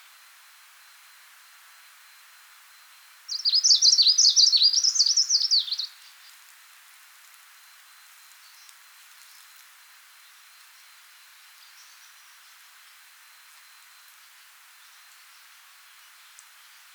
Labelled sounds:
Two-barred Warbler (Phylloscopus plumbeitarsus)
- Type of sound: song